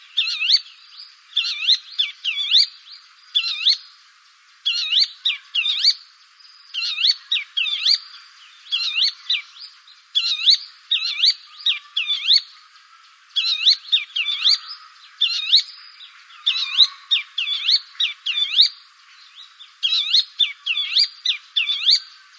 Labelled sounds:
Bronzy Sunbird (Nectarinia kilimensis)
- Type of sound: scolding
- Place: Kamembe, Rwanda
- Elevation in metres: 1500
- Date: 2008-05-28 13:33